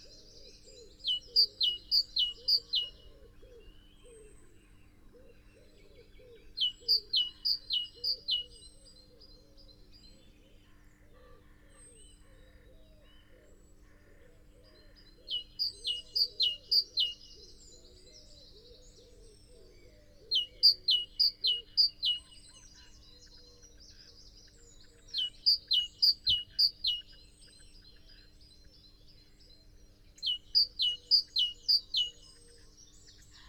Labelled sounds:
Great Tit (Parus major)